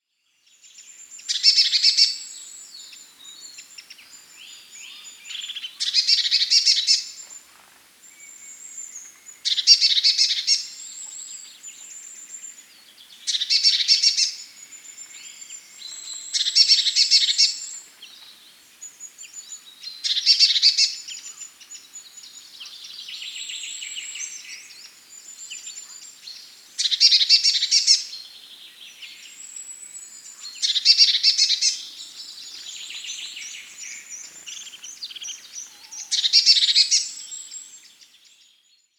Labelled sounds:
Eurasian Blue Tit (Cyanistes caeruleus)
- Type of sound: call
- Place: Serranía de Ronda (near Parauta), Málaga, Andalucía, Spain
- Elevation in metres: 1200
- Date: 2016-03-20 08:00